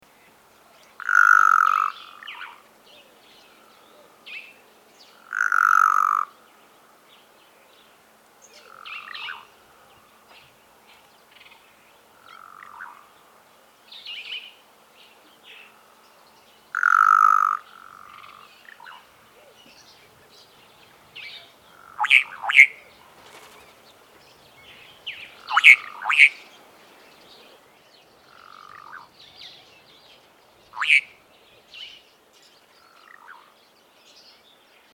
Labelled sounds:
Slate-colored Boubou (Laniarius funebris)
- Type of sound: song
- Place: Ndutu Safari Lodge, Ngorongoro, Arusha Region, Tanzania
- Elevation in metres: 1600
- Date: 2017-11-03 06:45